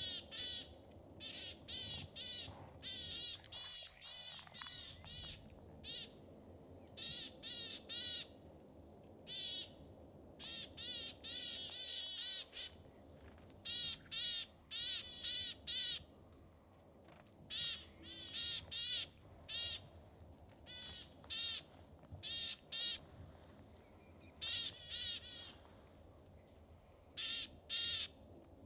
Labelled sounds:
Willow Tit (Poecile montanus)